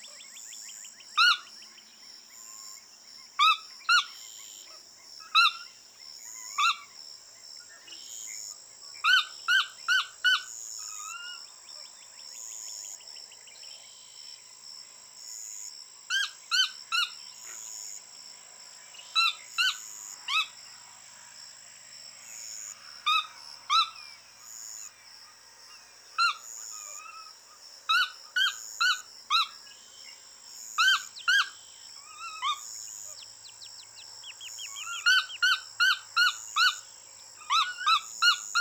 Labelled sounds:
Sora (Porzana carolina)
- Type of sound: call